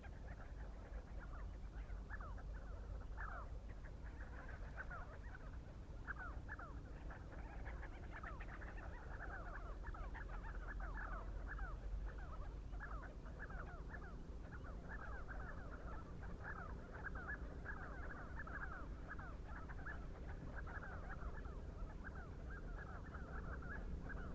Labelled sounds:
Spotted Sandgrouse (Pterocles senegallus)
- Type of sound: call